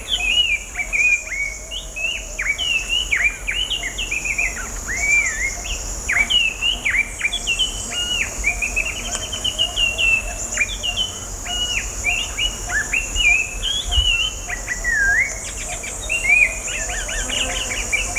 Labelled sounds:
Striated Wren-Babbler (Ptilocichla mindanensis)
- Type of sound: call
- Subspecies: mindanensis
- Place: PICOP, Bislig, Mindanao, Philippines
- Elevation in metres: 50
- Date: 1998-03-14